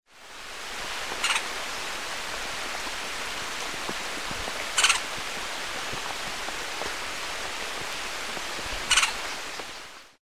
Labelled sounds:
Crimson-mantled Woodpecker (Colaptes rivolii)
- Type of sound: call
- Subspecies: brevirostris
- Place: Napo: 'Cabañas San Isidro', 1-2 km SW Cosanga, Ecuador
- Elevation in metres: 2050